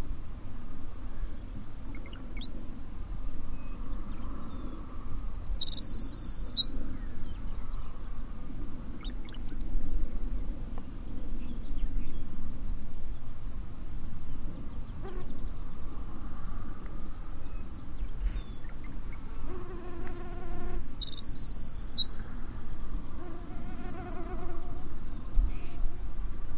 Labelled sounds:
Savannah Sparrow (Passerculus sandwichensis)
- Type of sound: song